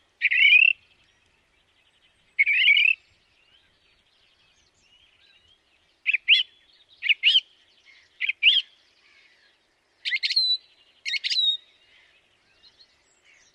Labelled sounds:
Song Thrush (Turdus philomelos)
- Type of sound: song